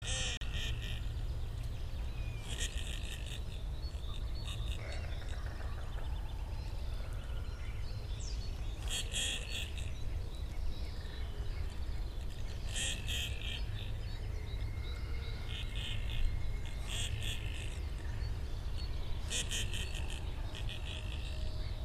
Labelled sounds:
Common Goldeneye (Bucephala clangula)
- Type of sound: call
- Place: Teupitz-Köriser Seengebiet (near Königs Wusterhausen), Brandenburg, Germany
- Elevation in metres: 50
- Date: 2014-03-09 07:15